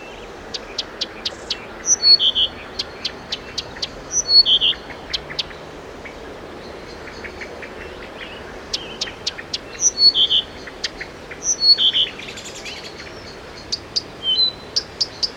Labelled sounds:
Blyth's Reed Warbler (Acrocephalus dumetorum)
- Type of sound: song